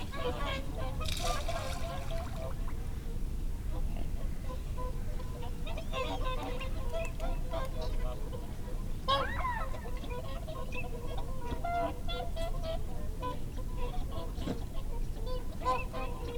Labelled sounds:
Whooper Swan (Cygnus cygnus)